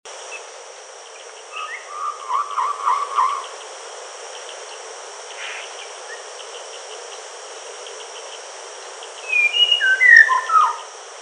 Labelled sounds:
Andaman Shama (Copsychus albiventris)
- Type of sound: song
- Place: Banyan Tree Trail, Mount Harriet, South Andaman, Andaman and Nicobar Islands, India
- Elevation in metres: 120
- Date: 2014-12-30 09:30
- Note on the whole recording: Same bird as XC213828 after playback. Circled recorder and kept low. Wind noise from trees on both recordings